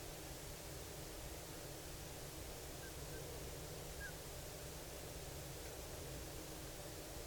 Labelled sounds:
Common Scoter (Melanitta nigra)
- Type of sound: nocturnal flight call
- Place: la Ville Allio Plourhan, Côtes-d'Armor, Bretagne, France
- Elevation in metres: 80
- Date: 2022-04-04 01:30